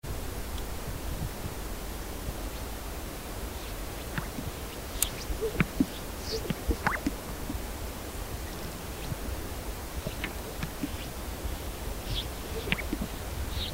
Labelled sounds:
Sage Grouse (Centrocercus urophasianus)
- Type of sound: Song?
- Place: NW Walden, Jackson Co, Colorado, United States
- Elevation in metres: 1700
- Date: 2010-04-20
- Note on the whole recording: Don't know if you'd call this a song but it seems to attract the ladies